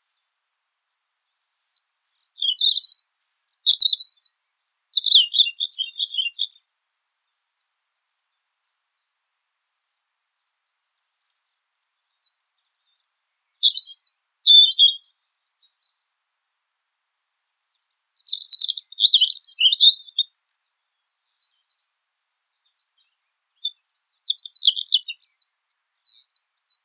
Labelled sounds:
European Robin (Erithacus rubecula)
- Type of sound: song